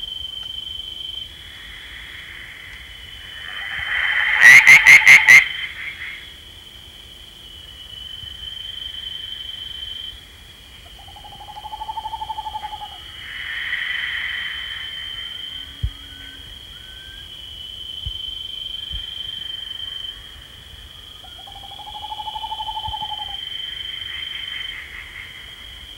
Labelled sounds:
'Santa Marta' Screech-Owl (Megascops sp)
- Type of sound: song